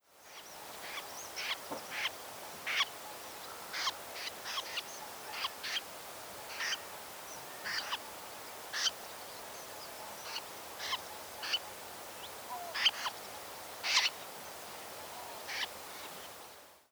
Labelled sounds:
Common Snipe (Gallinago gallinago)
- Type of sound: call, flight call
- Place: Haeska, Lääne maakond, Estonia
- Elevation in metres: 0
- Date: 2022-08-19 10:30